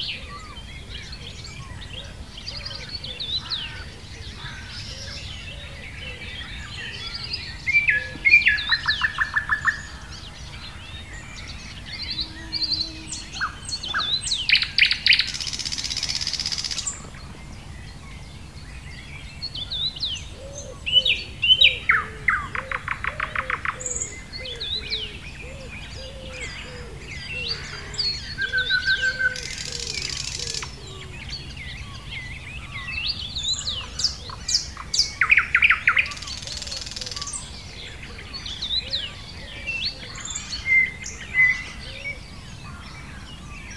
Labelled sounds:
Thrush Nightingale (Luscinia luscinia)
- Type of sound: song